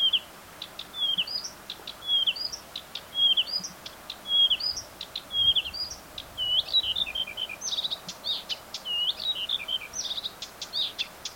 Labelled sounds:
Blyth's Reed Warbler (Acrocephalus dumetorum)
- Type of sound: song